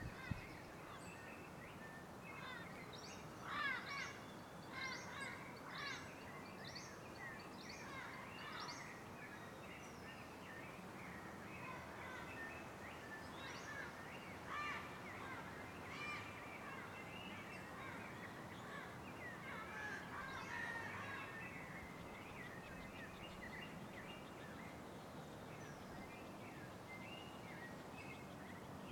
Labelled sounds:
Yellow-naped Amazon (Amazona auropalliata)
- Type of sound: call
- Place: Guatemala City, Guatemala
- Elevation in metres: 1500
- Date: 2016-04-23 08:30